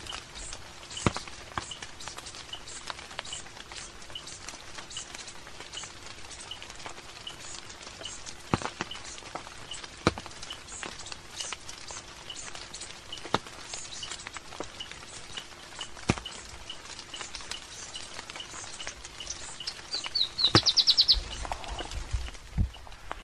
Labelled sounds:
Black-crested Warbler (Myiothlypis nigrocristata)